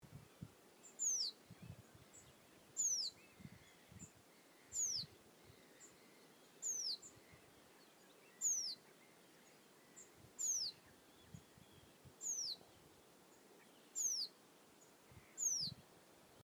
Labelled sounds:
Common Reed Bunting (Emberiza schoeniclus)
- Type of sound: call
- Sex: female
- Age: adult
- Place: Road End (near Virkie), Shetland Islands, Scotland, United Kingdom
- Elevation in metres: 0
- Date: 2022-07-31 06:30
- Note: Calls from female carrying food for young